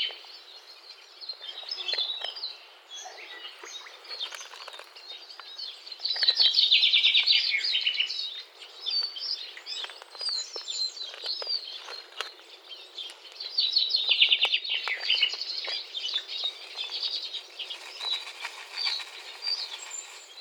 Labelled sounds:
Eurasian Siskin (Spinus spinus)